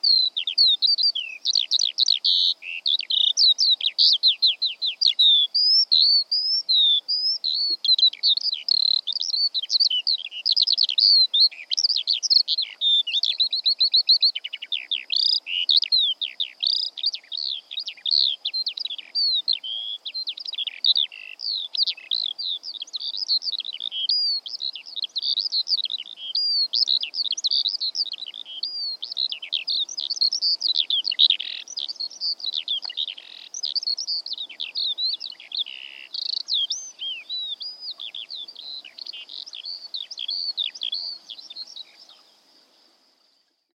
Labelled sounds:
Eurasian Skylark (Alauda arvensis)
- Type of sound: song